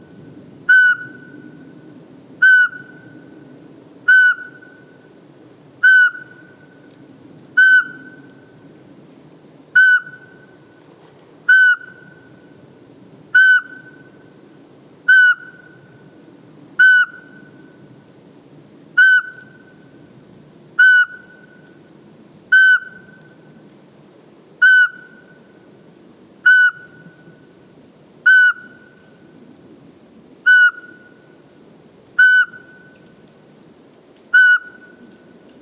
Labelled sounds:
Eurasian Pygmy Owl (Glaucidium passerinum)
- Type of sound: song
- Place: Rüschegg, Schwarzenburg District, Canton of Bern, Switzerland
- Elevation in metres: 1600
- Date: 2011-03-06 17:30